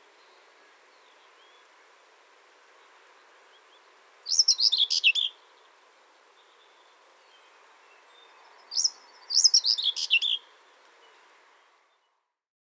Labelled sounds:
Common Whitethroat (Curruca communis)
- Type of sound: song